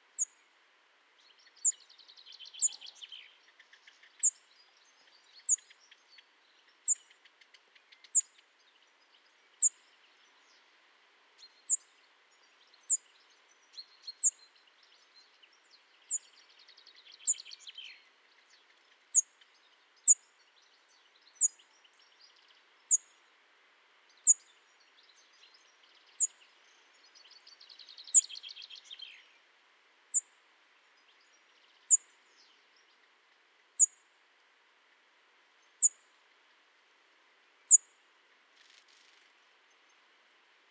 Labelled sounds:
Cirl Bunting (Emberiza cirlus)